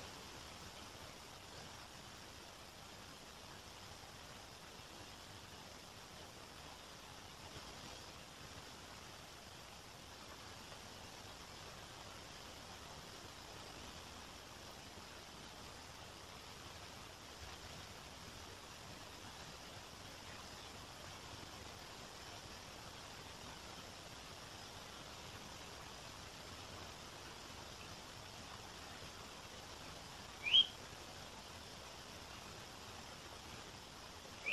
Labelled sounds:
Eurasian Nuthatch (Sitta europaea)